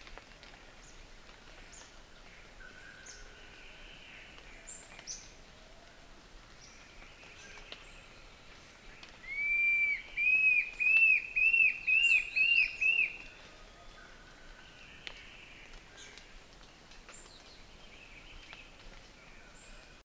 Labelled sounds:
Tufted Antshrike (Mackenziaena severa)
- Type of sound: song